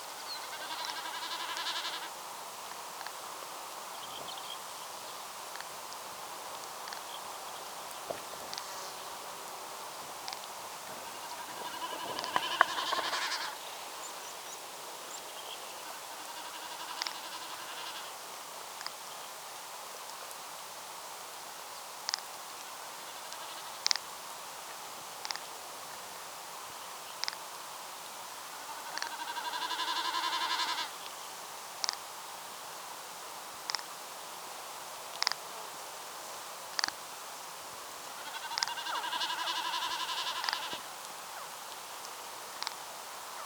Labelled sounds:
Rock Ptarmigan (Lagopus muta)
- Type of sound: call
- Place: Western Region, Iceland
- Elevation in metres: 20
- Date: 2018-07-14 05:00
- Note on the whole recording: Chasing a Northern Raven